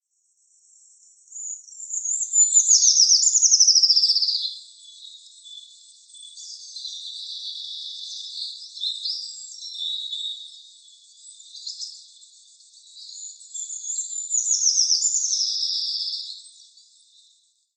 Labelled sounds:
Eurasian Treecreeper (Certhia familiaris)
- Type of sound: song
- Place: Riesewohld, Dithmarschen, Schleswig-Holstein, Germany
- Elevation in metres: 40
- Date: 2009-04-11 07:24
- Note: In mixed forest. Strongly filtered. Sound was trapped